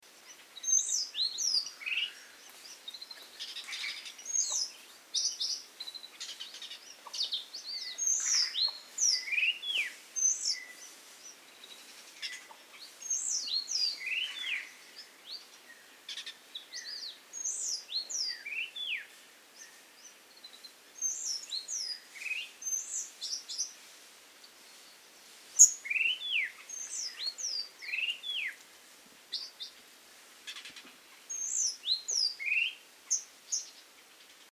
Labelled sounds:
Madagascar Magpie-Robin (Copsychus albospecularis)
- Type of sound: song
- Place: Ankarafantsika National Park, Mahajanga Province, Madagascar
- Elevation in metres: 180
- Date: 2019-08-17